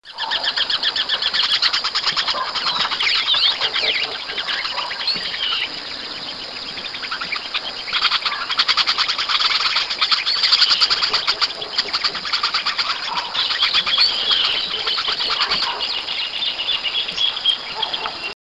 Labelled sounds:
Rufous-fronted Thornbird (Phacellodomus rufifrons)
- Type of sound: duet, song
- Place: Carrancas, Minas Gerais, Brazil
- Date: 2008-12-22 08:15